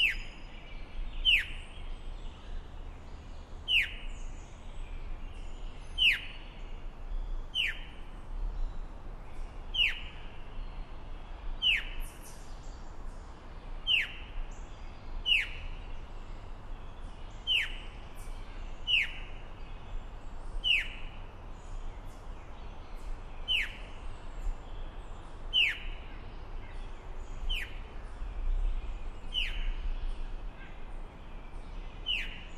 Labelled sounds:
Veery (Catharus fuscescens)
- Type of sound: call